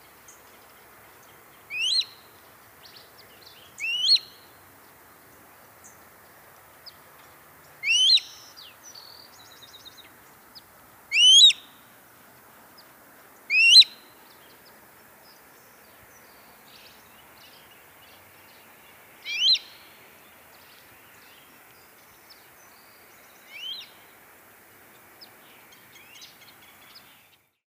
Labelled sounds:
Caspian Tern (Hydroprogne caspia)
- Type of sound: flight call